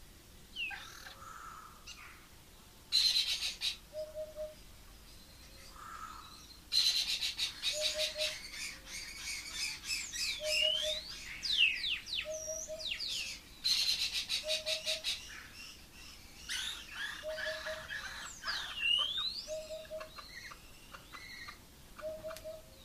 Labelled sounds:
Lesser Kestrel (Falco naumanni)